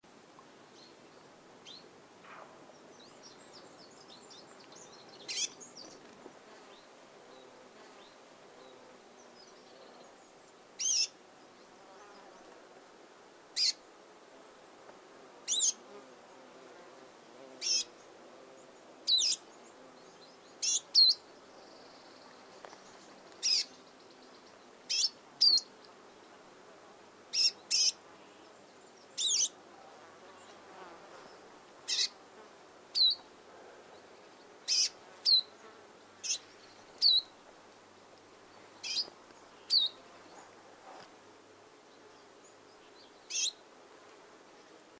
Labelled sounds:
Coal Tit (Periparus ater)
- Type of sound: call, song
- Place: Chouf Cedar Reserve, Lebanon
- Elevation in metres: 1700
- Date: 2009-08-18 10:00
- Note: In cedar trees. Picture of individual in vacinity on flickr. ID'd with advice of BP and existing XC comparisons. 3-6 indivuals nearby